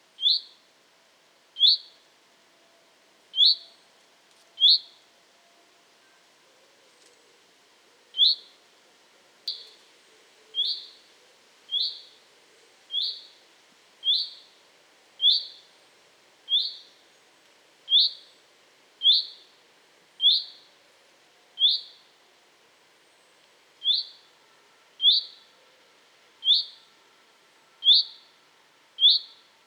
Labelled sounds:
Common Chaffinch (Fringilla coelebs)